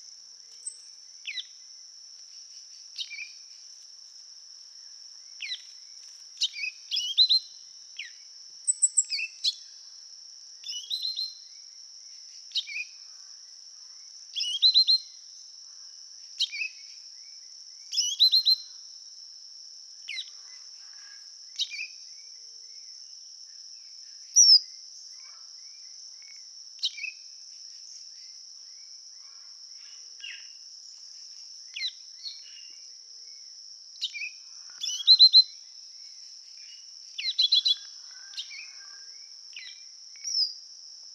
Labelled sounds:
Thick-billed Euphonia (Euphonia laniirostris)